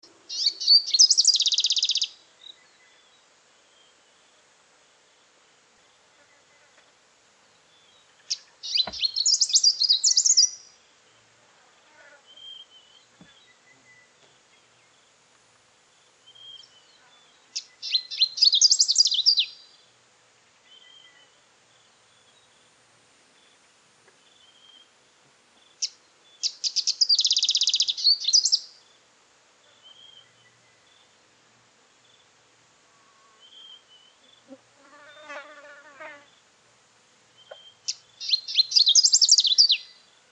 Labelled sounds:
White-bellied Sunbird (Cinnyris talatala)
- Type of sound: call
- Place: Nylsvley Nature Reserve, South Africa
- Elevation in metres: 1100
- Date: 2019-01-09 08:00